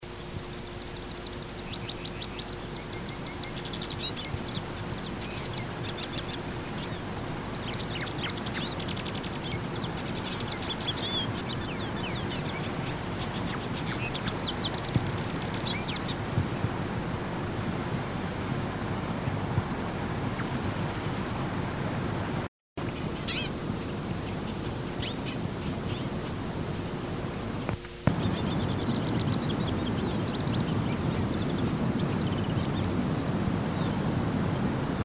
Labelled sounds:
Thick-billed Siskin (Spinus crassirostris)
- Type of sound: call, song
- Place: Lima: near Pueblo Quichas north of Oyón, Peru
- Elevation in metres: 3980
- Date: 1987-02-25